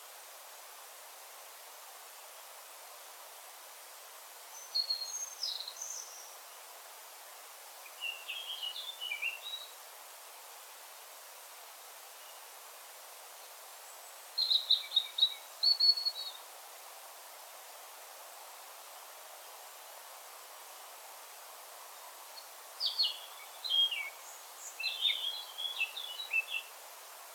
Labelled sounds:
European Robin (Erithacus rubecula)
- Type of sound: song